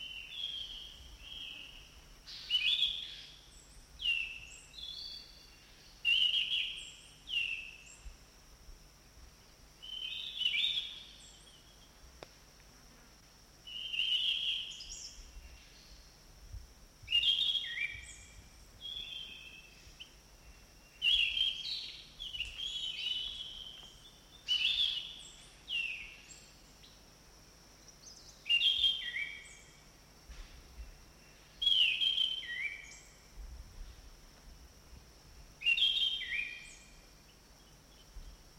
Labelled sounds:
Orange-sided Thrush (Geokichla peronii)
- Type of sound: song